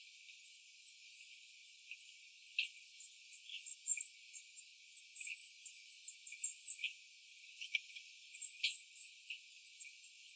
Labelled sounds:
Goldcrest (Regulus regulus)
- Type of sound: call